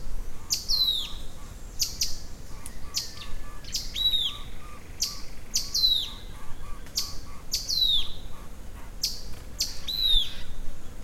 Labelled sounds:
Spot-winged Antbird (Myrmelastes leucostigma)
- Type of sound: call